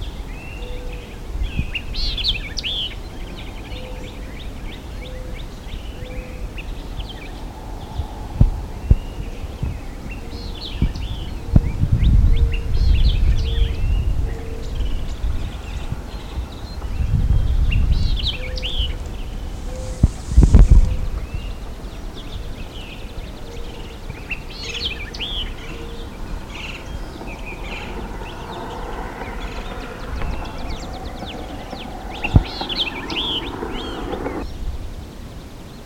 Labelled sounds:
White-eyed Vireo (Vireo griseus)
- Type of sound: song